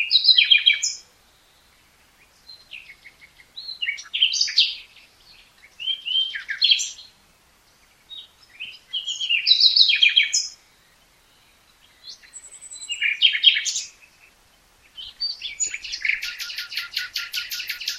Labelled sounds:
Common Nightingale (Luscinia megarhynchos)
- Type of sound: song